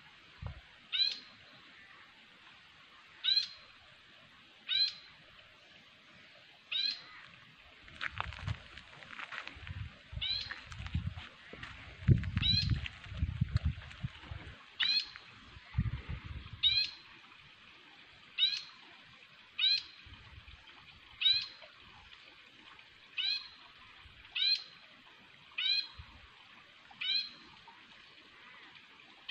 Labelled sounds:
Grey-backed Camaroptera (Camaroptera brevicaudata)
- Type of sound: call